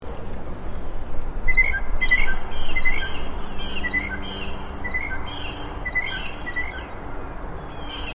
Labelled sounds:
Blue Jay (Cyanocitta cristata)
- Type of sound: call
- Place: Environmental Learning Center, Fort Collins, Larimer Cty., Colorado, United States
- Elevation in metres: 1500
- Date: 2012-04-10 09:30
- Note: "bell"-like calls at close range